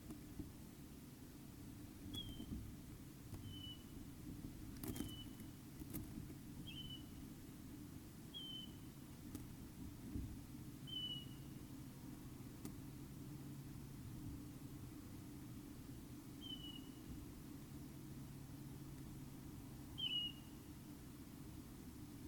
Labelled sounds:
European Golden Plover (Pluvialis apricaria)
- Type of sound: nocturnal flight call
- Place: Ireland (near Waterford), Kilkenny, County Kilkenny, Ireland
- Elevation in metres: 40
- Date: 2020-09-20 04:55